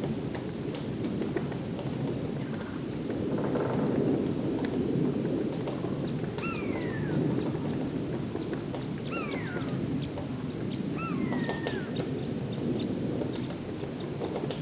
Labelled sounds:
Black Woodpecker (Dryocopus martius)